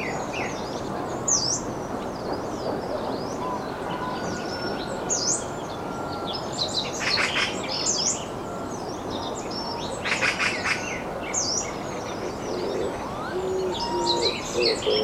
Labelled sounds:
Oriental Turtle Dove (Streptopelia orientalis)
- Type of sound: song